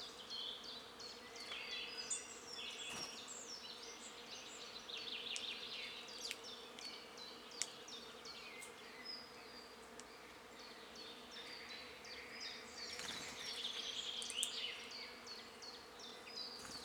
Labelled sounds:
Hawfinch (Coccothraustes coccothraustes)
- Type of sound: begging call